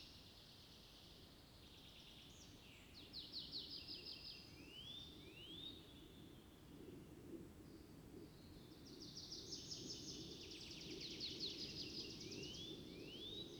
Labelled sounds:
Tree Pipit (Anthus trivialis)
- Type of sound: song